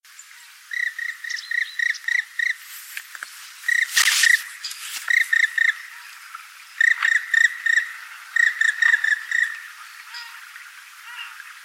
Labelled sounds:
Black Woodpecker (Dryocopus martius)
- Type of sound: flight call
- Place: Alhagen våtmark, Nynäshamn, Södermanland, Sweden
- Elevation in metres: 20
- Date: 2014-07-21 06:30
- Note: Zoom H6 Intern mics Wetland area